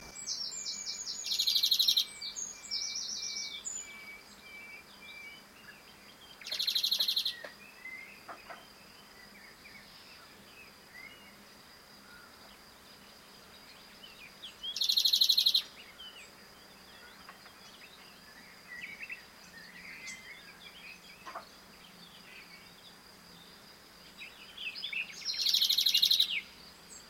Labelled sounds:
Cirl Bunting (Emberiza cirlus)
- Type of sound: song
- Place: Sanxay, Vienne, Poitou-Charentes, France
- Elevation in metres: 130
- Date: 2013-05-27 17:30